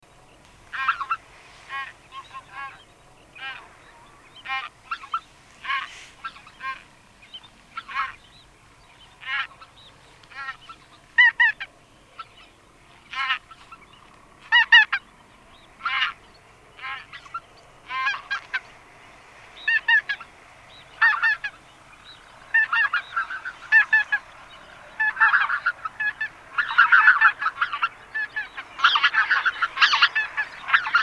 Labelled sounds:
Greater White-fronted Goose (Anser albifrons)
- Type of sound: call
- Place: Freshwater Lake, Barrow, North Slope Borough, Alaska, United States
- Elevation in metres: 10
- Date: 2013-06-11 23:00
- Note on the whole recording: natural vocalizations; calls from a small flock of birds flying over